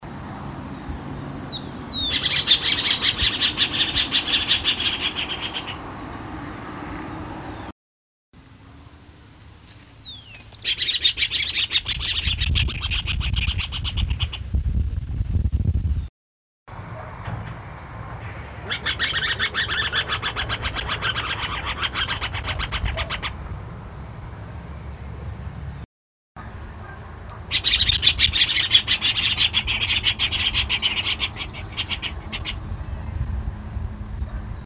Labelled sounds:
Ecuadorian Rail (Rallus aequatorialis)
- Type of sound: song
- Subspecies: aequatorialis
- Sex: female, male
- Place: Chimborazo: Laguna de Colta, Ecuador
- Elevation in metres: 3307
- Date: 2018-04-12 11:00
- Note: Duet of pair staying close together after playback